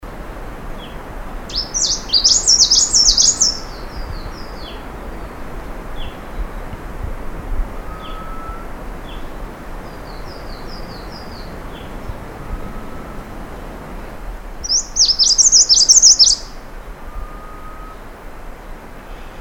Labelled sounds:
Hartert's Leaf Warbler (Phylloscopus goodsoni)
- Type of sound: song
- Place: Wuyishan, Jiangxi, China
- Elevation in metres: 1750